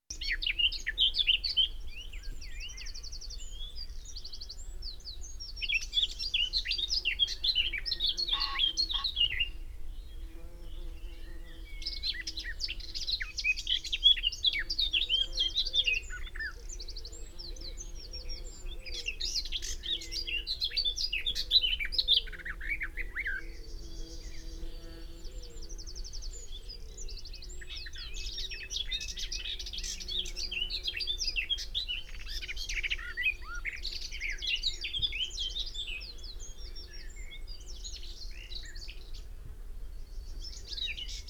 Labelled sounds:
Garden Warbler (Sylvia borin)
- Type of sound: song
- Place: Ryedale District (near West Lutton), North Yorkshire, England, United Kingdom
- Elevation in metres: 90
- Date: 2018-05-14 07:20